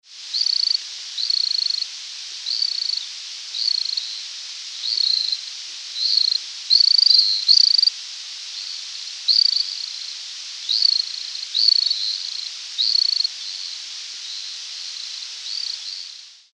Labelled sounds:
Lark-like Brushrunner (Coryphistera alaudina)
- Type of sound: song
- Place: La Punilla, Santa Cecilia, Villa Carlos Paz, Cordoba, Argentina